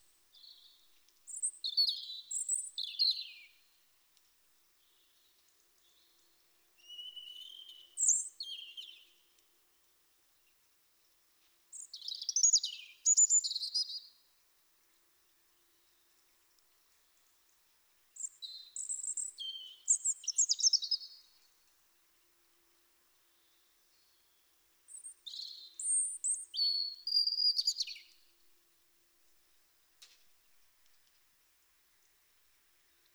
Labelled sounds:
European Robin (Erithacus rubecula)